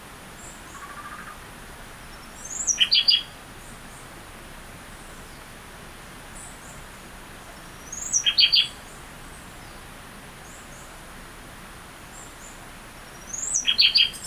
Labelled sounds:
Bay Wren (Cantorchilus nigricapillus)